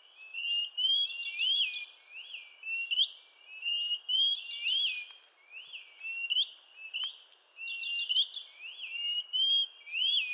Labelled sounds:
Greater Pewee (Contopus pertinax)
- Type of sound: dawn song